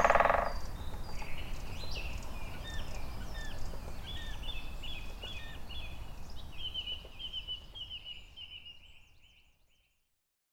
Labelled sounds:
Great Spotted Woodpecker (Dendrocopos major)
- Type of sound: drumming